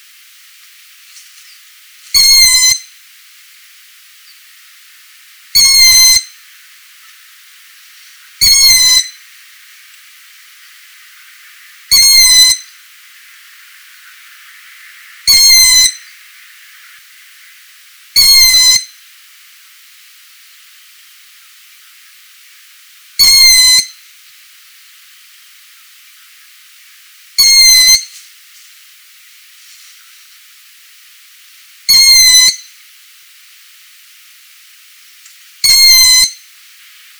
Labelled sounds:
Long-eared Owl (Asio otus)
- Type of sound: begging call